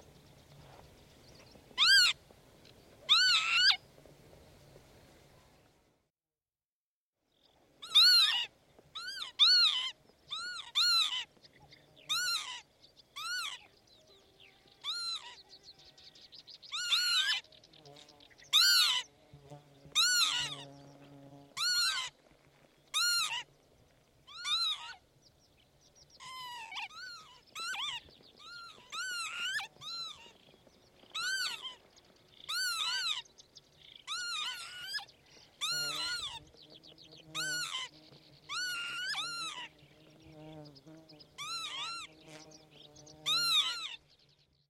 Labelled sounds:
Northern Lapwing (Vanellus vanellus)